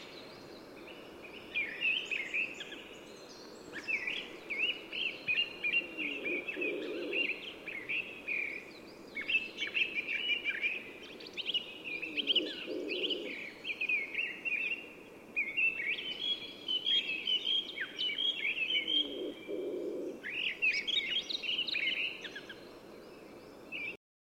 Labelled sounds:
Mistle Thrush (Turdus viscivorus)
- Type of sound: song